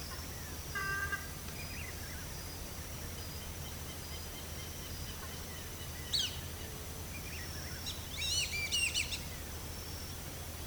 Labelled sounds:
Sharp-tailed Ibis (Cercibis oxycerca)
- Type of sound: Call?